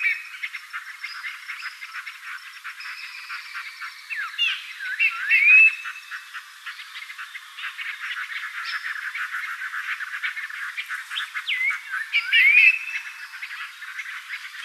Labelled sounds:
Tanzanian Illadopsis (Illadopsis distans)
- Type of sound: song